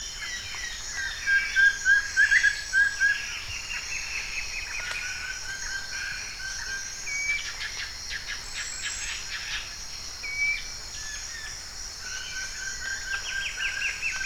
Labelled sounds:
Wing-barred Piprites (Piprites chloris)
- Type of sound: song
- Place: Carajás, Salobo area, Pará, Brazil
- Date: 2005-01-14 09:30
- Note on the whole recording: ID certainty 100%. (Archiv. tape 354 side A track 10 seq. A)